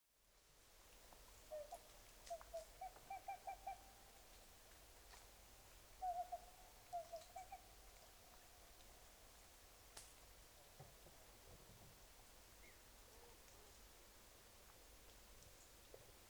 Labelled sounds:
Whooper Swan (Cygnus cygnus)
- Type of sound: call
- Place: Akcja Siemianowka Bird Ringing Station (near Siemianowka), Podlaskie Voivodeship, Poland
- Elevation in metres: 150
- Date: 2021-09-01 00:30